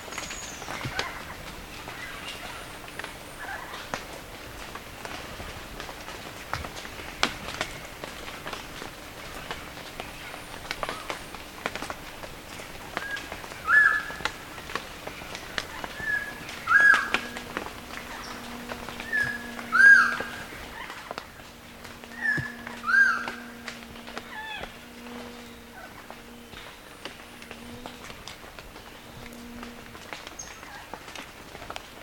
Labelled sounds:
Crested Quetzal (Pharomachrus antisianus)